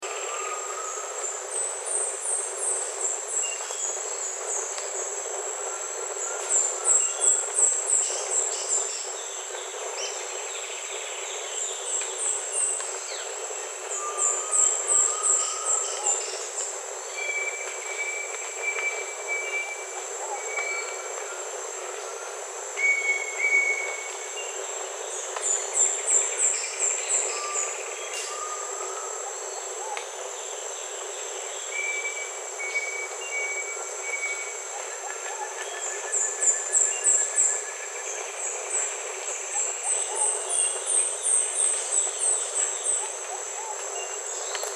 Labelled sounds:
Speckled Spinetail (Cranioleuca gutturata)
- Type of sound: song
- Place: Carauari, State of Amazonas, Brazil
- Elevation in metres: 100
- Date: 2014-09-10 09:00